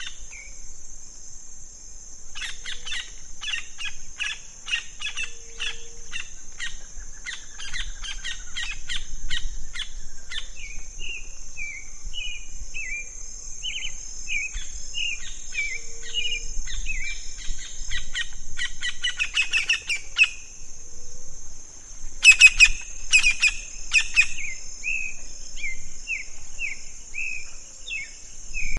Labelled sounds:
Campo Flicker (Colaptes campestris)
- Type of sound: call